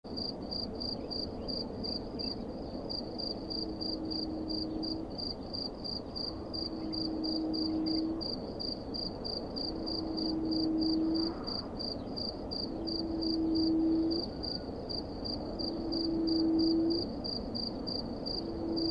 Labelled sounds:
Common Buttonquail (Turnix sylvaticus)
- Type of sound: song
- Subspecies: sylvaticus
- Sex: female
- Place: sidi moussa-oualidia, el jadida, marruecos, Morocco
- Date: 2017-06-23
- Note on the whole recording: Dos hembras de torillo cantando a la vez mientras delimitan las fronteras de sus territorios. Volví a repetir localidad en la parcela donde grabé el día 21 de junio pues se dio la peculiar circunstancia de que había dos hembras de torillo cantando a la vez pues sus territorios eran anexos. Coloqué dos grabadoras intentando que cada uno de los aparatos coincidieran cerca del cantadero de cada uno de los ejemplares. Por desgracia hay motores de gasolina cercanos que los lugareños utilizan para accionar bombas de agua con las que regar sus parcelas de cultivo, pero el audio tiene el suficiente interés ornitológico como para subirlo a la web aun con un fuerte filtraje el cual, por otra parte, no parece afectar al canto demasiado debido a su concreto rango de frecuencia sonora. El torillo andaluz tiene una interesante inversión en los papeles sexuales poco frecuente en las aves, ya que la hembra, que es más colorida y casi un tercio mayor que el macho, canta y defiende el territorio mientras que él es quien incuba y cuida de los polluelos